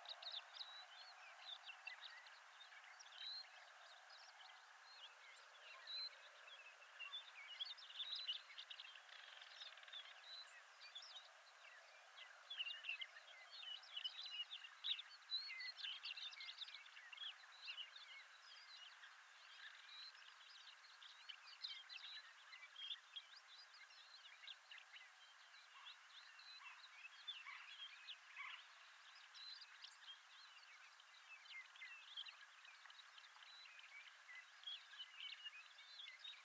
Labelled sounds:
Western Meadowlark (Sturnella neglecta)